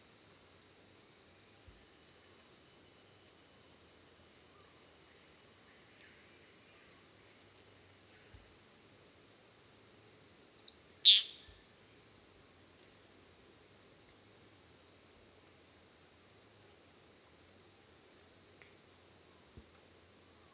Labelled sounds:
Red-headed Manakin (Ceratopipra rubrocapilla)